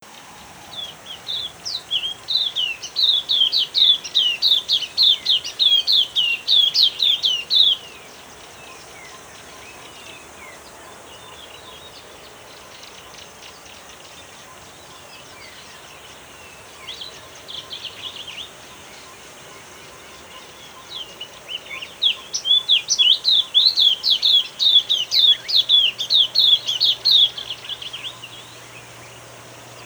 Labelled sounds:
Cape White-eye (Zosterops virens)
- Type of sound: song
- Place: Mount Moreland, KwaZulu-Natal, South Africa
- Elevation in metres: 50
- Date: 2022-12-27 08:36